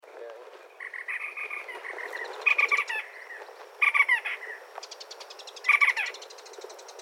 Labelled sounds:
Black-throated Barbet (Tricholaema melanocephala)
- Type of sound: call
- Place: Icross-Elangata Wuas Rd., Kajiado County, Kenya
- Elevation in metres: 1500
- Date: 2016-11-04 14:00